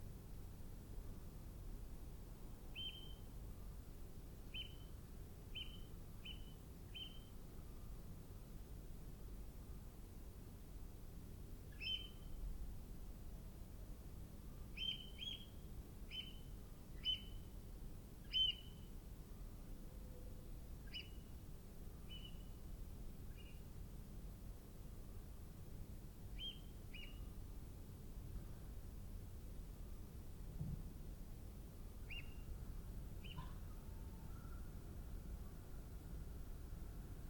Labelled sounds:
Eurasian Oystercatcher (Haematopus ostralegus)
- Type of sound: flight call, nocturnal flight call
- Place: Kortrijk, West-Vlaanderen, Vlaanderen, Belgium
- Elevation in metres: 20
- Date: 2020-05-25 03:30